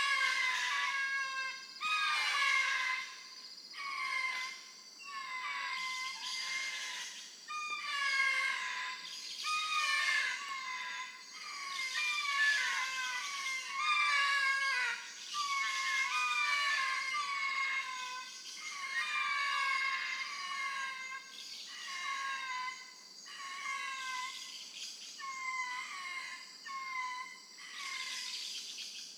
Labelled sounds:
Red-throated Caracara (Ibycter americanus)